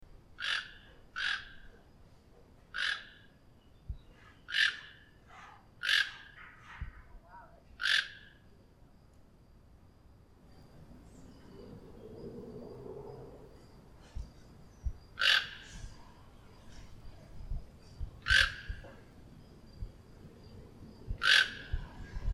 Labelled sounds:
Toco Toucan (Ramphastos toco)
- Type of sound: call
- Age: adult
- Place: São Paulo, São Paulo, São Paulo, Brazil
- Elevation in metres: 800
- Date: 2022-01-08 16:30
- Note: Toucan was on tree branch. Recorded with Zoom H1n Handy Recorder